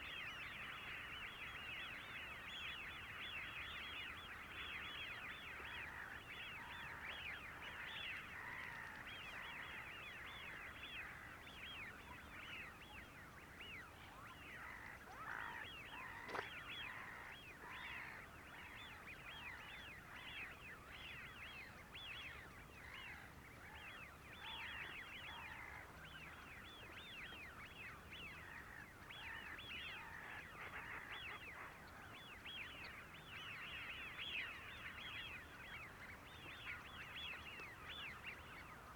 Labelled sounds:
Eurasian Wigeon (Mareca penelope)
- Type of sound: call